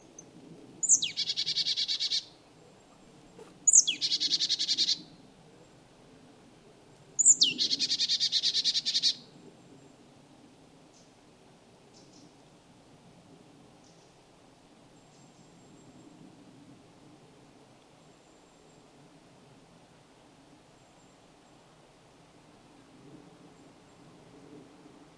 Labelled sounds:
Marsh Tit (Poecile palustris)
- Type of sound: call
- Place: Vouillé, Vienne, Nouvelle-Aquitaine, France
- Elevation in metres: 140
- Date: 2018-01-14 15:00